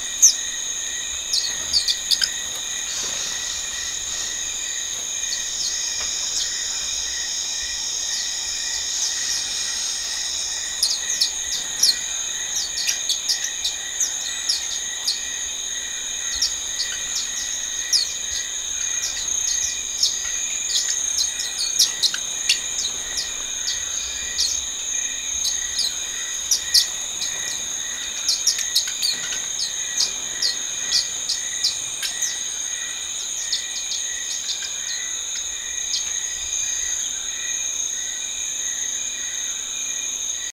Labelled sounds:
Forest Swallow (Petrochelidon fuliginosa)
- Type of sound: call